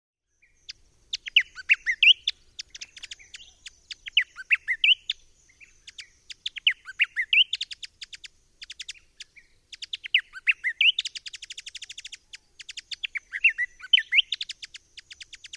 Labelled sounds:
Archbold's Newtonia (Newtonia archboldi)
- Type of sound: song
- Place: Ifaty spiny forest, Toliara, Madagascar
- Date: 2012-10-17 07:00